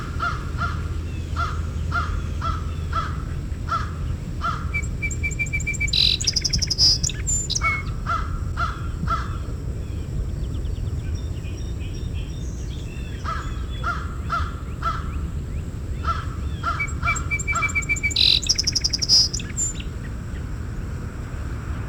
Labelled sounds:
Song Sparrow (Melospiza melodia)
- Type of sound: song